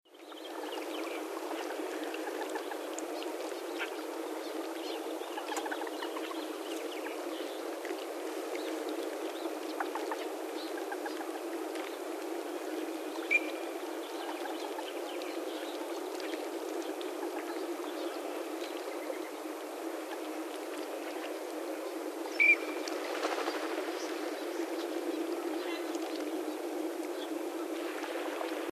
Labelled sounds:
Green-winged Teal (Anas carolinensis)
- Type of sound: call
- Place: Prime Hook, DE, United States
- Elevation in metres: 0
- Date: 2012-02-16 09:32